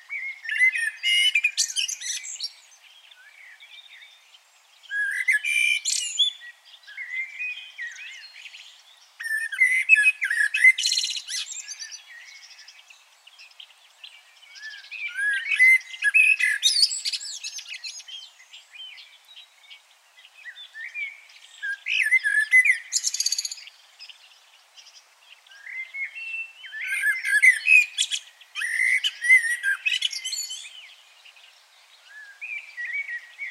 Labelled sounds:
Common Blackbird (Turdus merula)
- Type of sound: song